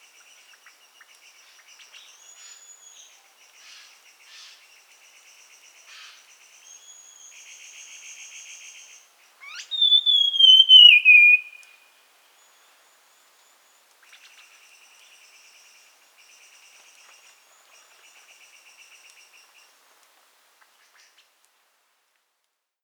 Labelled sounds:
Grey Sibia (Heterophasia gracilis)